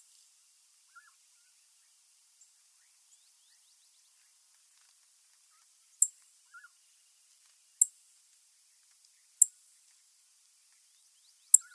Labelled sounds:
Black-chinned Sparrow (Spizella atrogularis)
- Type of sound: call